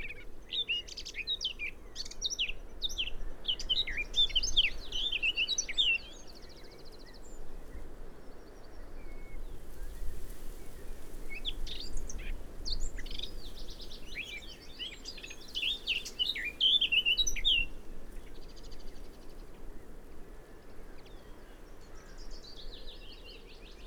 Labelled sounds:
Eurasian Blackcap (Sylvia atricapilla)
- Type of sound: song